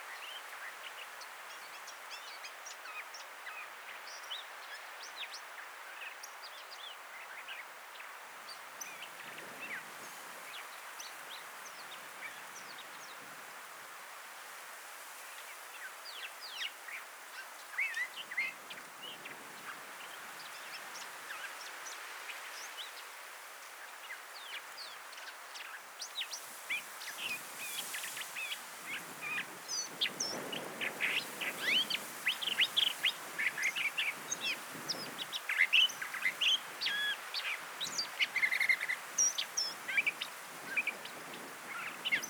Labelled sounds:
Curve-billed Thrasher (Toxostoma curvirostre)
- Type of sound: song